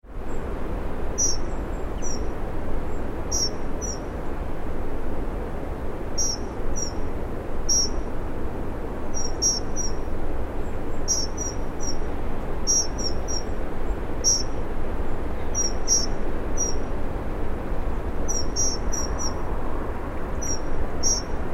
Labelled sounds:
Dunnock (Prunella modularis)
- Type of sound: alarm call, duet, waves and road in the distance
- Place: Ancoradoiro, Muros Galicia, Spain
- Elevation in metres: 20
- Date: 2020-12-12 11:00